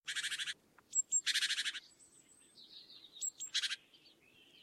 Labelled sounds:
Eurasian Blue Tit (Cyanistes caeruleus)
- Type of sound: call
- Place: Gotland, Gotlands län, Sweden
- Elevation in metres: 10
- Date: 2015-04-06 13:00